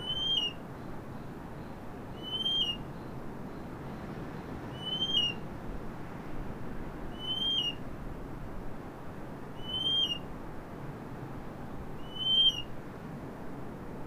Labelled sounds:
Black-bellied Storm Petrel (Fregetta tropica)
- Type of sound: song